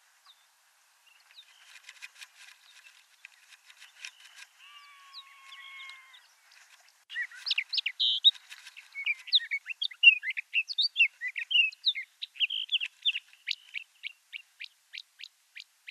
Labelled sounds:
Sage Thrasher (Oreoscoptes montanus)
- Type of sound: song